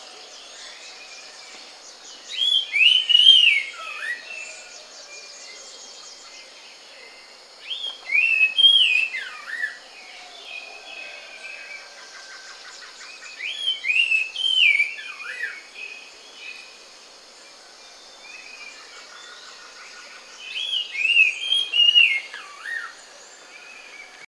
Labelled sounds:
Nava's Wren (Hylorchilus navai)
- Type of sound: song